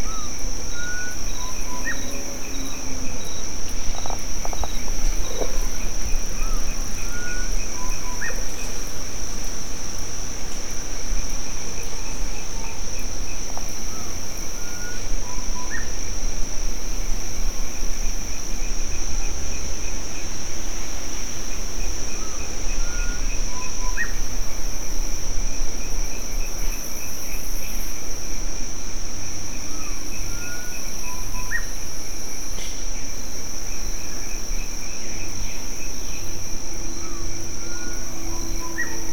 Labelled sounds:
Niceforo's Wren (Thryophilus nicefori)
- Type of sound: song